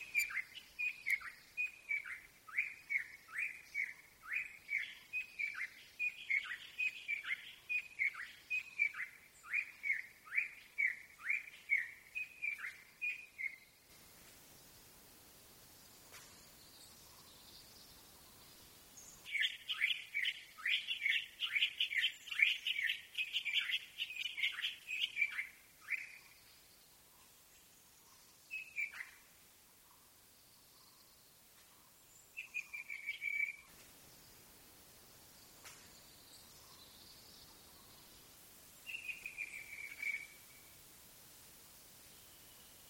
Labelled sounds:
Rusty-breasted Wren-Babbler (Gypsophila rufipectus)